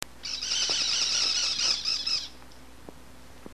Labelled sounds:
Caatinga Parakeet (Eupsittula cactorum)
- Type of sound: alarm call
- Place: Fazenda Siri, Floresta, Pernambuco, Brazil
- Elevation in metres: 400
- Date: 2010-05-01 10:35